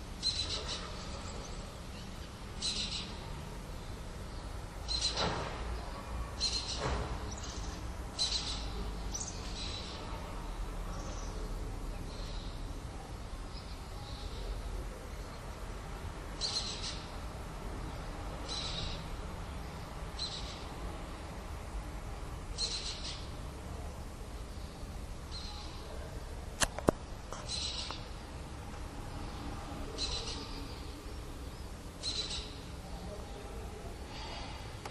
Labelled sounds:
Lesser Kestrel (Falco naumanni)
- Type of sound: flight call